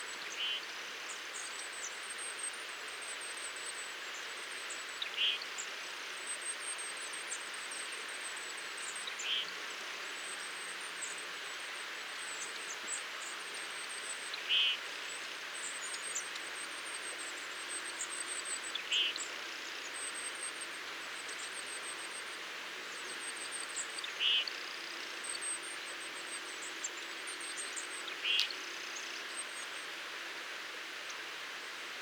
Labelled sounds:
Willow Tit (Poecile montanus)
- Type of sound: song, courtshipsong
- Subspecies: montanus
- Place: Obergoms VS, Goms, Wallis, Switzerland
- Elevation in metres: 1500
- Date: 2016-02-08 10:12